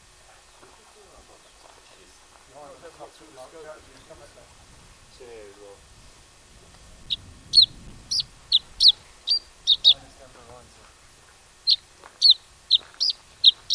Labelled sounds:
Tibetan Bunting (Emberiza koslowi)
- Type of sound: song